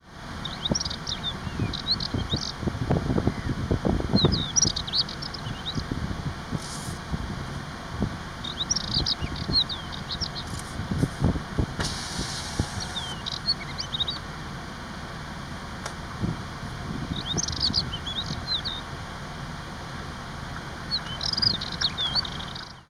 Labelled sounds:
Spectacled Warbler (Curruca conspicillata)
- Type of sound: song
- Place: Étang du Fangassier, Saintes-Maries-de-la-Mer, Bouches-du-Rhône, Provence-Alpes-Côte d'Azur, France
- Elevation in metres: 0
- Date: 2017-04-08 11:17